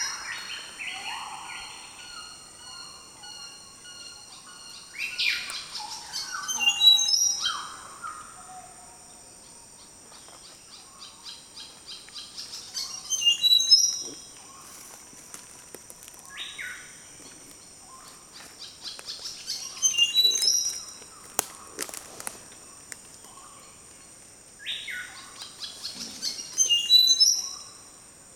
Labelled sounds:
Black Thicket Fantail (Rhipidura maculipectus)
- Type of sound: call